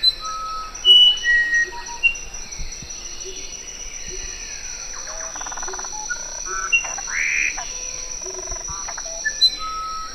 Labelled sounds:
Musician Wren (Cyphorhinus arada)
- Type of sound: song